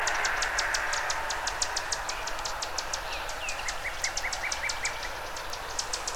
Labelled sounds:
Beautiful Sheartail (Calothorax pulcher)
- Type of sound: call
- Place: Tehuantepec, Oaxaca, Mexico
- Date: 2001-03-16 06:15
- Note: ID certainty 100%. (Archiv. tape 123 side A track 26 seq. B)